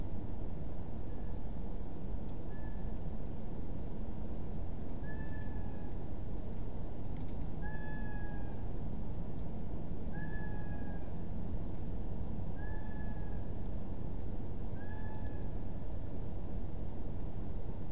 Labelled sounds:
Great Grebe (Podiceps major)
- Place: Estancilla, Valdivia, Chile
- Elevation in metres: 10
- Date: 2024-01-22 04:00